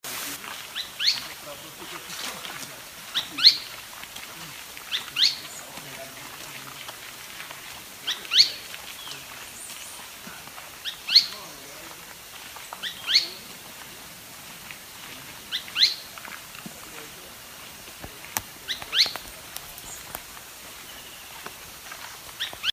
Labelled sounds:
Azara's Spinetail (Synallaxis azarae)
- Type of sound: song
- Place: Reserva Rio Blanco, Aguas de Manizales, Manizales, Colombia
- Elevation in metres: 2600
- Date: 2016-10-25 11:30
- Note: About 15ft away in dense underbrush on the edge of the trail. Amplified and high pass filter with Audacity